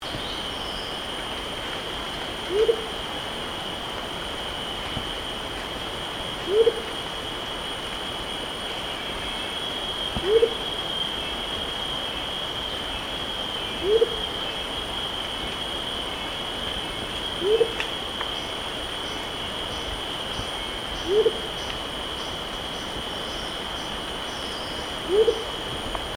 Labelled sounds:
Amazonian Motmot (Momotus momota)
- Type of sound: song
- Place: Cristalino Jungle Lodge-Francisco Trail, Alta Floresta, State of Mato Grosso, Brazil
- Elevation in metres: 260
- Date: 2018-11-07 11:00
- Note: About 100ft away in mid story of terra firme